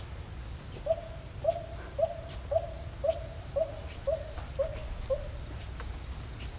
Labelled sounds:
Long-tailed Ground Roller (Uratelornis chimaera)
- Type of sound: song
- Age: adult
- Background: Neomixis striatigula (Subdesert)
- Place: Parc Mosa, Mangily, Ifaty, Toliara II, Toliara, Madagascar
- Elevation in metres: 20
- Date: 2023-11-10 06:30
- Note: Sitting up and calling, remarkably coucal-like and we initially overlooked it! I have rarely heard this bird vocalise